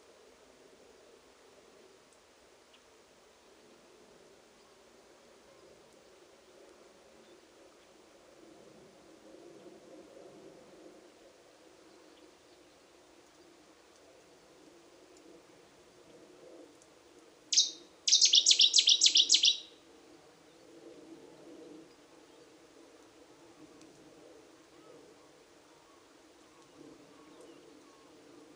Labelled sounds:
Cetti's Warbler (Cettia cetti)
- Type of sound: song